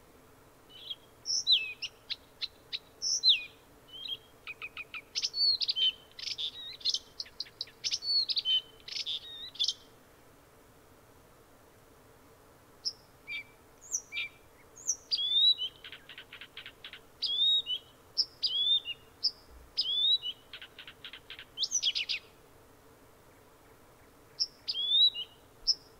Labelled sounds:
Blyth's Reed Warbler (Acrocephalus dumetorum)